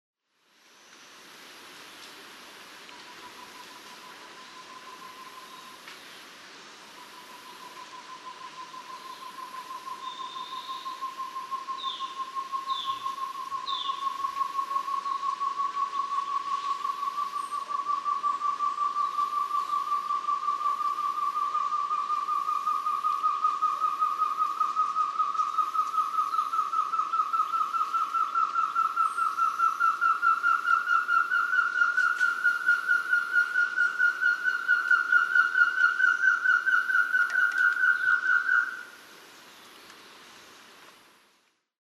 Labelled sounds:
Schwartz's Antthrush (Chamaeza turdina)
- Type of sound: song
- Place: Piedra del Amor, Huila, Colombia
- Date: 2021-11-15 11:00